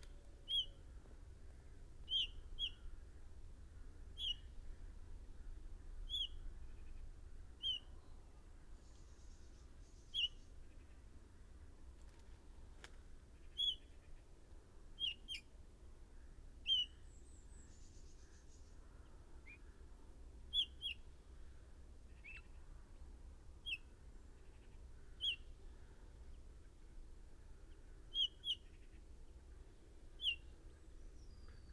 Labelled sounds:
Eurasian Bullfinch (Pyrrhula pyrrhula)
- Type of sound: call